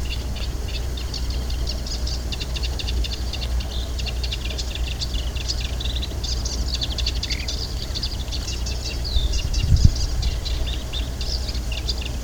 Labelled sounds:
Eurasian Reed Warbler (Acrocephalus scirpaceus)
- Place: Silla, L'Albufera, Valencia, Spain
- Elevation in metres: 0
- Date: 2023-04-06 11:00